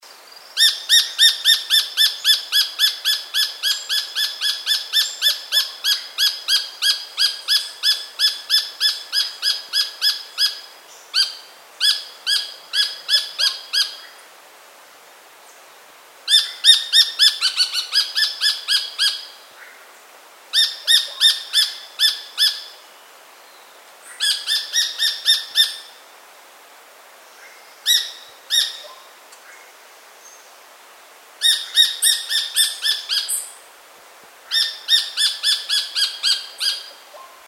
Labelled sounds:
Black-billed Treehunter (Thripadectes melanorhynchus)
- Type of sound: song
- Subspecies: melanorhynchus
- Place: Loreto Road, Napo, Ecuador
- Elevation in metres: 1150
- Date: 2001-08-25 08:00
- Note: Response to playback of XC5118